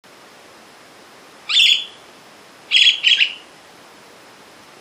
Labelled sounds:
Boat-billed Flycatcher (Megarynchus pitangua)
- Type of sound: song
- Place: Santa Rita do Novo Destino, Goiás, Chácara Jayrson, Brazil
- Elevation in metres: 500
- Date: 2018-06-29 17:46
- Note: Um canto totalmente inusitado dessa ave. Se não estivesse vendo-a cantar jamais diria se tratar de um Neinei